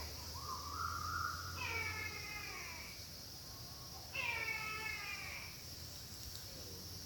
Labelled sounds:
Brahminy Kite (Haliastur indus)
- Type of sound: call
- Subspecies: girrenera
- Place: Holmes, Darwin Municipality, Northern Territory, Australia
- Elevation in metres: 10
- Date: 2021-10-29 09:31